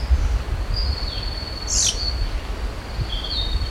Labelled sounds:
Island Thrush (Turdus poliocephalus)
- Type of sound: call
- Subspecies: tempesti
- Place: Mt Des Voeux Rd., Taveuni, Fiji
- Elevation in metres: 1100
- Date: 2009-07-20 10:00
- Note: natural calls, photo available